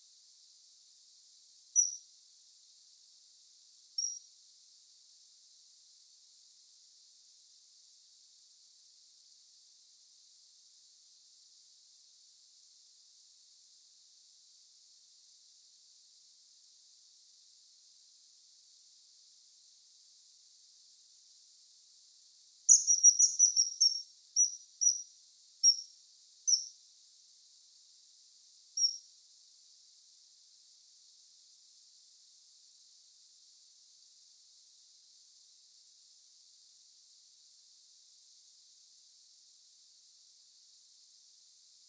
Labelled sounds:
Common Kingfisher (Alcedo atthis)
- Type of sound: flight call